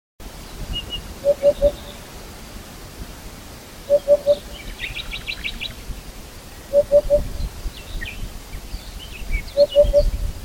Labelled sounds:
Eurasian Hoopoe (Upupa epops)
- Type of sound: song
- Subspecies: epops
- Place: Dabravata, Strelcha, Pazardzhik Province, Bulgaria
- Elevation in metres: 550
- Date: 2015-05-05 16:20